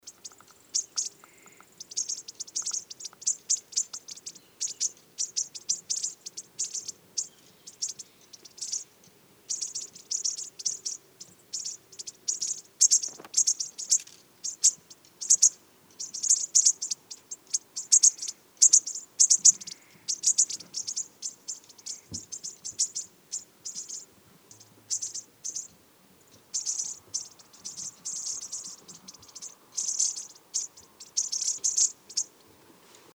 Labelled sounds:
American Bushtit (Psaltriparus minimus)
- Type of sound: call
- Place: Dechambeau Creek, NW Mono Basin, Mono County, California, United States
- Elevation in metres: 2100
- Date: 2016-11-08 00:00